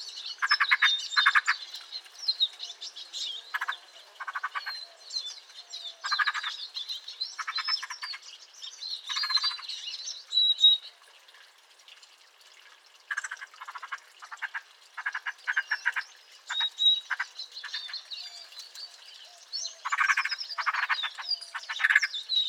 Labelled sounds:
Curve-billed Thrasher (Toxostoma curvirostre)
- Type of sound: alarm call